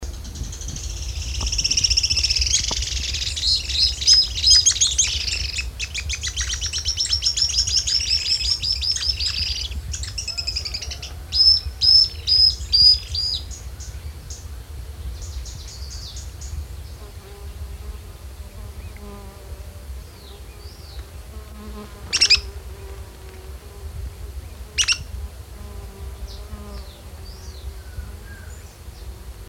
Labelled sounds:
Line-cheeked Spinetail (Cranioleuca antisiensis)
- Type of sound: call
- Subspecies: antisiensis
- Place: Azuay: upper Yunguilla Valley, Ecuador
- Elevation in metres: 1650
- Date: 2006-03-06 08:15
- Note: 2 birds. Semi-humid scrub